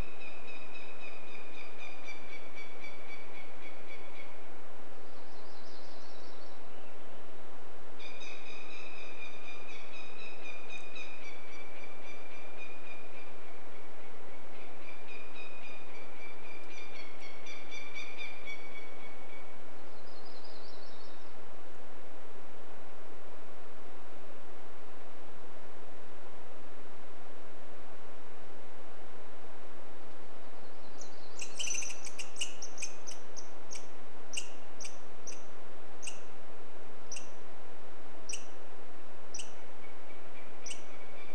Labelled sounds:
Northern Goshawk (Accipiter gentilis)
- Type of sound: call